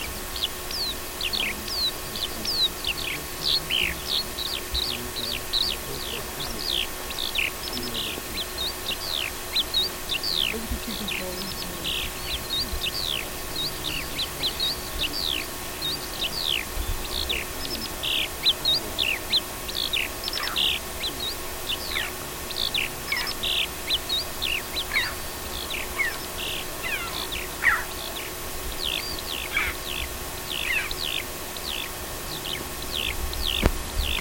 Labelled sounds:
Oriental Skylark (Alauda gulgula)
- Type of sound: song